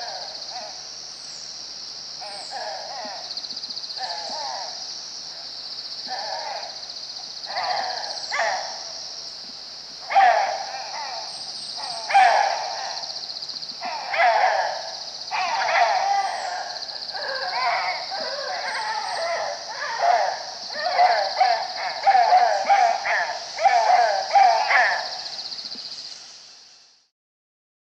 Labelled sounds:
Rufous Hornbill (Buceros hydrocorax)
- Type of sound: call